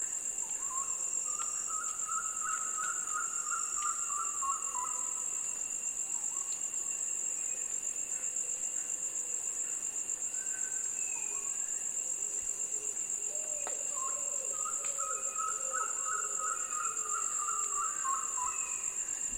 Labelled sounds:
Red-billed Dwarf Hornbill (Lophoceros camurus)
- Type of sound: song
- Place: Parc National de la Forêt de Taï, Ivory Coast
- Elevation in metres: 130
- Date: 2017-01-16 10:30